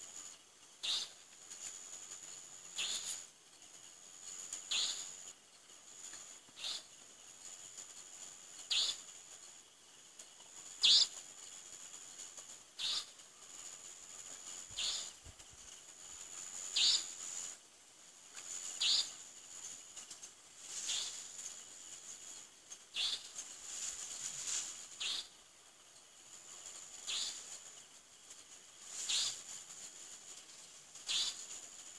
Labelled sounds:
Savanna Nightjar (Caprimulgus affinis)
- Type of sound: call